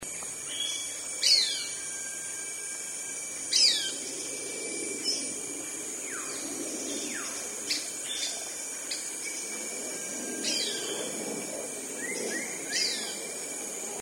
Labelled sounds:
Grey-and-buff Woodpecker (Hemicircus concretus)
- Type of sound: call
- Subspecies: sordidus
- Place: Johor, Panti Forest Reserve, Bunker Trail, Malaysia
- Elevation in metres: 20
- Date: 2010-10-23 16:57